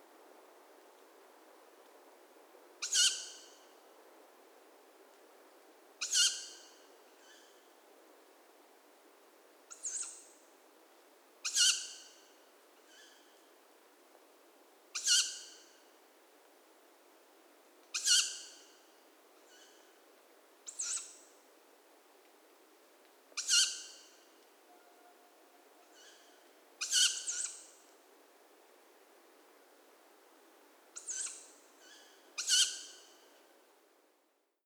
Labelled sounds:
Tawny Owl (Strix aluco)
- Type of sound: begging call